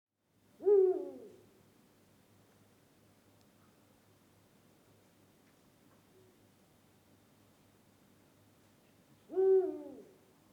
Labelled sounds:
Eurasian Eagle-Owl (Bubo bubo)
- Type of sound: song
- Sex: male
- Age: adult
- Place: Cordes-sur-Ciel, Tarn, Occitanie, France
- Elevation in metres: 280
- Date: 2022-11-29 22:20